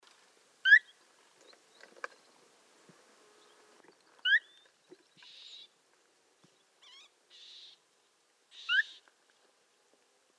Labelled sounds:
Phainopepla (Phainopepla nitens)
- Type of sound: call
- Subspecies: lepida
- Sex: male
- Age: adult
- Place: Papago Well, Cabeza Prieta NWR, United States
- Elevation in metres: 200
- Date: 2019-02-25 15:19
- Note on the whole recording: adult male calling from mesquites with mistletoe, attacked twice by Northern Mockingbird, which won, but the Phainopepla did not go far